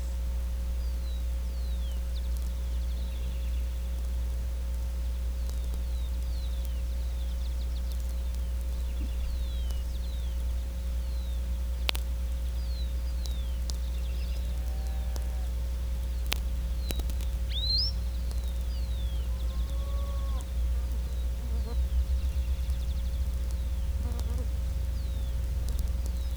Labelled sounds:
Curve-billed Tinamou (Nothoprocta curvirostris)
- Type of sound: song